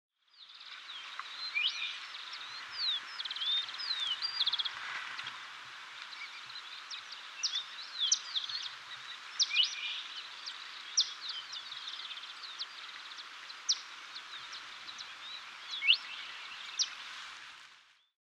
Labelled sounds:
Andean Tinamou (Nothoprocta pentlandii)
- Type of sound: call
- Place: Cuesta de Obispo road, Salta, Argentina
- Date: 2013-10-15 07:00